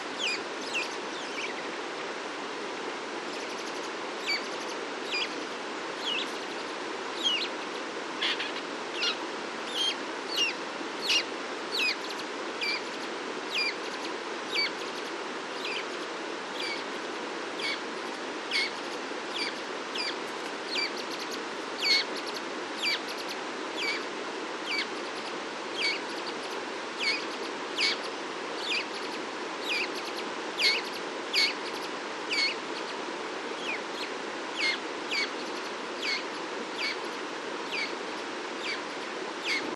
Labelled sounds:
New Caledonian Cuckooshrike (Edolisoma anale)
- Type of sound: begging call